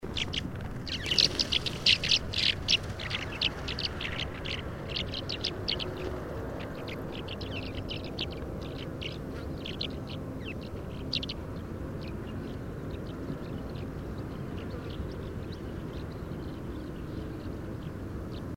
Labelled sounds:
Greater Short-toed Lark (Calandrella brachydactyla)
- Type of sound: flight call
- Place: Timoneda d'Alfés, Segrià, Catalunya, Spain
- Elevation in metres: 190
- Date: 2019-07-12 10:40